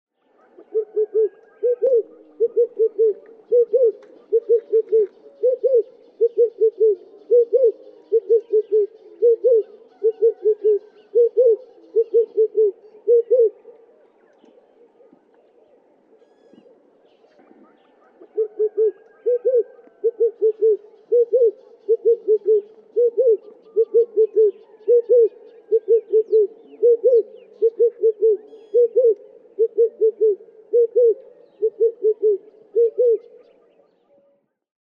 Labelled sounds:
Red-eyed Dove (Streptopelia semitorquata)
- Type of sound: song
- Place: Road from Goba to Sof Omar, Ethiopia
- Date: 2015-12-11 8:00